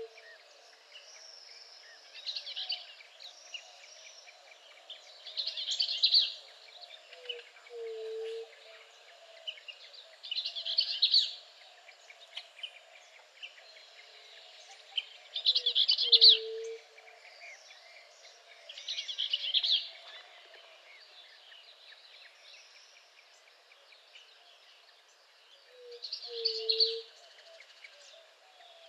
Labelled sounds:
Bell's Vireo (Vireo bellii)
- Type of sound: song